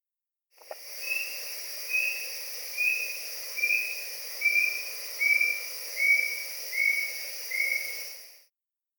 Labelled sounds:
Rusty-breasted Cuckoo (Cacomantis sepulcralis)
- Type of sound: song
- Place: Gede Pangrango National Park, West Java Province, Java, Indonesia
- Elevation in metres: 1700
- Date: 2019-04-18 14:30